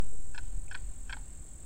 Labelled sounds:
Crested Caracara (Caracara plancus)
- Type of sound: call
- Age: adult
- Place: Berduc, Colón, Entre Ríos, Argentina
- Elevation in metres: 20
- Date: 2021-08-08 07:30